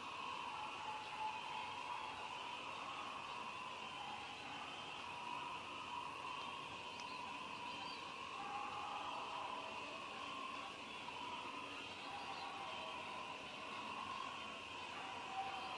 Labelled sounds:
Striped Owl (Asio clamator)
- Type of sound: call